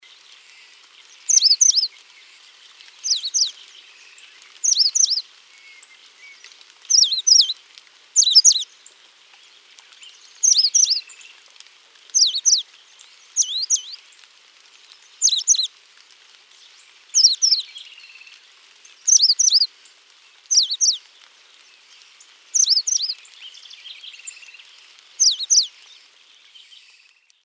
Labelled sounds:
Coal-crested Finch (Charitospiza eucosma)
- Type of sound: song
- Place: Chapada dos Guimarães. Road to Água Fria., Brazil
- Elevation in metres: 400
- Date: 2000-08-30 09:28
- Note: Male, on a small tree in cerrado 4-5 m above the ground